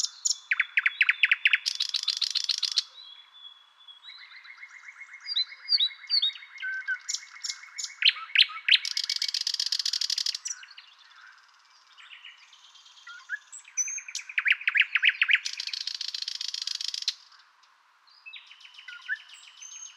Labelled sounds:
Thrush Nightingale (Luscinia luscinia)
- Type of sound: song